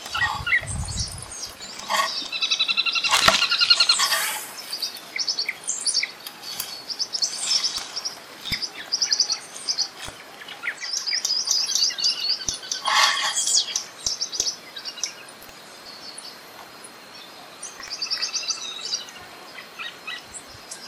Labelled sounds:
Black-bellied Antwren (Formicivora melanogaster)
- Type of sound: song
- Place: Sítio Pau Preto, Potengi-CE, Ceará, Brazil
- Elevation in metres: 550
- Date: 2019-01-05 9:38